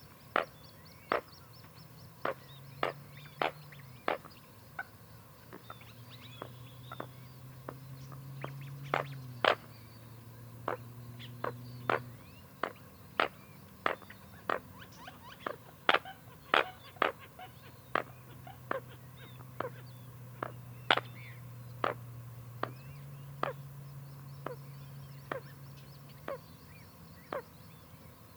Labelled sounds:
American Coot (Fulica americana)
- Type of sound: call